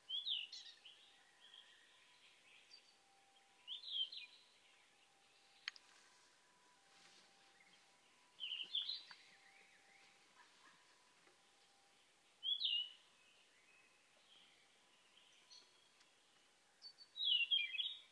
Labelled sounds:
Yellow-rumped Flycatcher (Ficedula zanthopygia)
- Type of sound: song